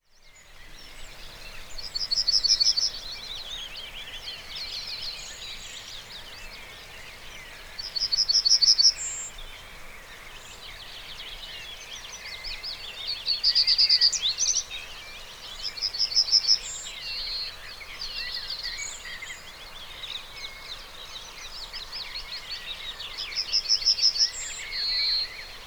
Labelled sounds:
Yellowhammer (Emberiza citrinella)
- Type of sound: song
- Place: Welwyn Hatfield (near Hatfield), Hertfordshire, England, United Kingdom
- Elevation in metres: 80
- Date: 2023-06-11 05:25